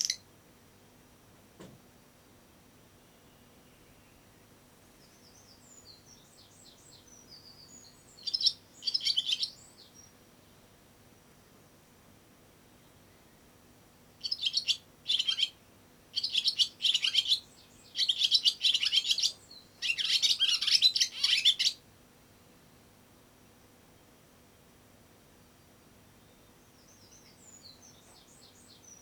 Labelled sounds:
Barn Swallow (Hirundo rustica)
- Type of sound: call